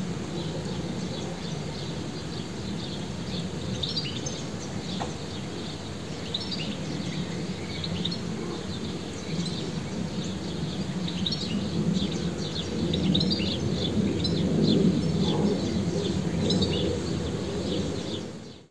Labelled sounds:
European Goldfinch (Carduelis carduelis)
- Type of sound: call